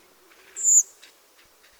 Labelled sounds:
Redwing (Turdus iliacus)
- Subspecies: coburni